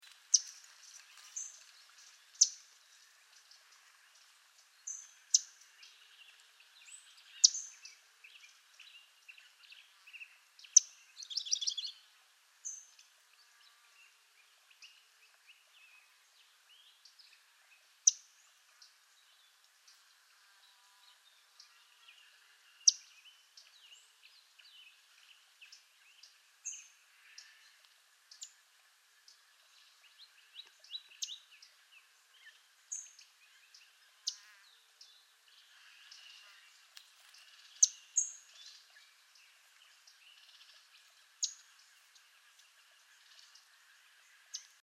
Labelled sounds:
Tropical Parula (Setophaga pitiayumi)
- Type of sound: call
- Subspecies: pulchra
- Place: Panuco Road, Sinaloa, Mexico
- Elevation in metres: 600
- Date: 2019-04-19 08:28